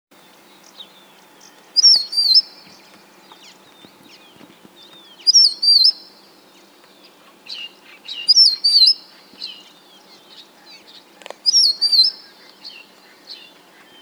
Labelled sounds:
Rufous-naped Lark (Mirafra africana)
- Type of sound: song
- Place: Lubombo Region, Swaziland
- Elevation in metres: 320
- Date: 2018-09-16 12:05